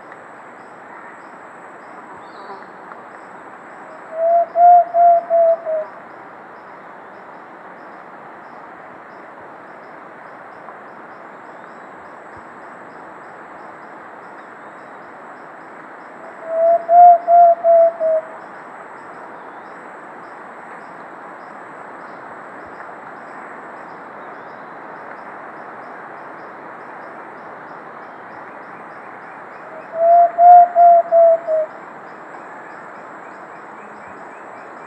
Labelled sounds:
Thrush-like Antpitta (Myrmothera campanisona)